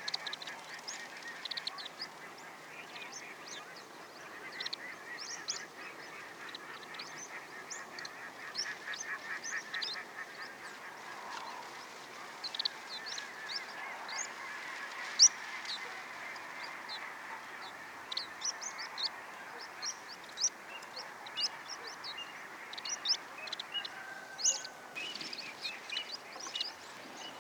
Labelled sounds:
Lapland Longspur (Calcarius lapponicus)